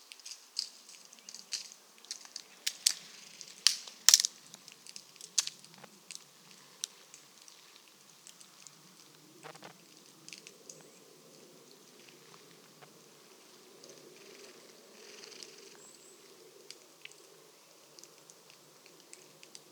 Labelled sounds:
Red Crossbill (Loxia curvirostra)